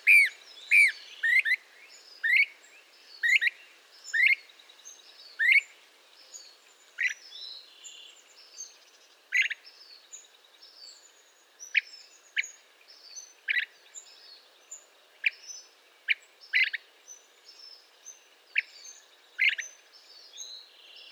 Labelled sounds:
Brown-crested Flycatcher (Myiarchus tyrannulus)